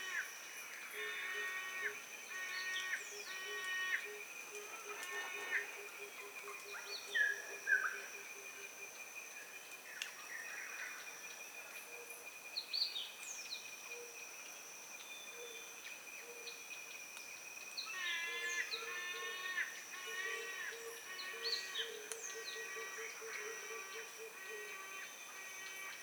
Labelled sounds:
Yellow-casqued Hornbill (Ceratogymna elata)